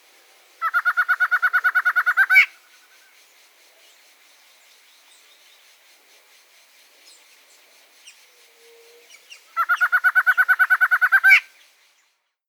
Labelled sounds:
Black-crowned Antshrike (Thamnophilus atrinucha)
- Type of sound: song
- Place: Mana Dulce, Cundinamarca, Colombia
- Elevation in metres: 380
- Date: 2020-03-04 08:00